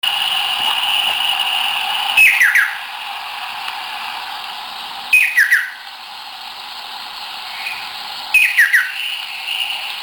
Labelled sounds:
Long-billed Wren (Cantorchilus longirostris)
- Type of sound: alarm call
- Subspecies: longirostris
- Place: Brazil Parque Nacional da Tijuca - Rio de Janeiro, Brazil
- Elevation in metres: 550
- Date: 2009-09-15